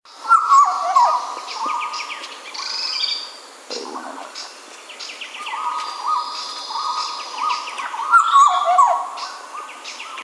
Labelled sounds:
Maroon Oriole (Oriolus traillii)
- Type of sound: call
- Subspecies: robinsoni
- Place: Bi Doup Nui Ba National Park--Dak Ho, Vietnam
- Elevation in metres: 1700
- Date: 2023-03-17 08:00